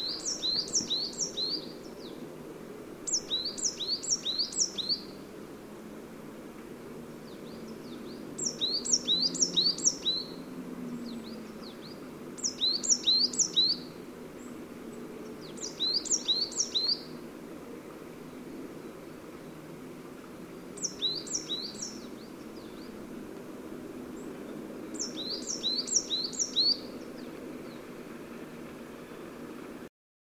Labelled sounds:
Coal Tit (Periparus ater)
- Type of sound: song